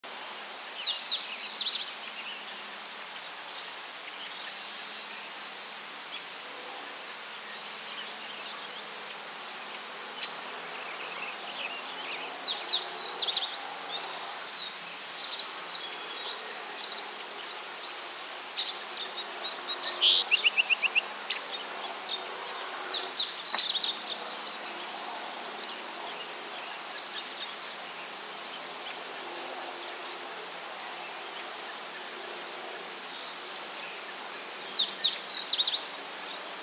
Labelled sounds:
Lazuli Bunting (Passerina amoena)
- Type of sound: song
- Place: Bruce Rd Overlook - Finley NWR, Corvallis, Benton County, Oregon, United States
- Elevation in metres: 80
- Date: 2018-05-14 10:16